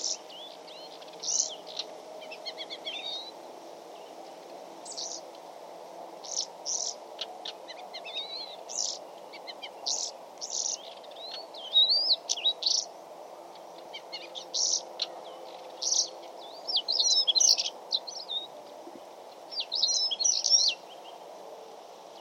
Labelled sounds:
European Stonechat (Saxicola rubicola)